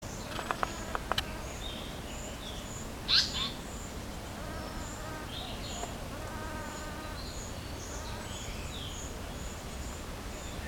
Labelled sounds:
Amur Paradise Flycatcher (Terpsiphone incei)
- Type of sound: call
- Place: Vadimovka, Chernigovskiy rayon, Primorskiy kray, Russian Federation
- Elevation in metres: 70
- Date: 2016-06-24 08:30